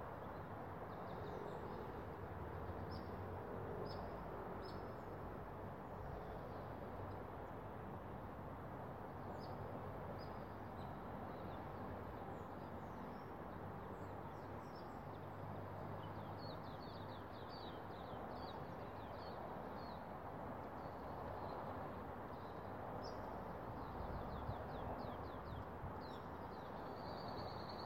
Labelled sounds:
Cinnamon-chested Bee-eater (Merops oreobates)
- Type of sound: call